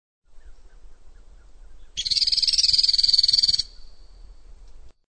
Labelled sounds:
Striped Woodpecker (Veniliornis lignarius)
- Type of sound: song
- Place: Reserva Nacional Altos de Lircay, VII Region., Chile
- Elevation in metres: 1500
- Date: 2003-01-09 00:02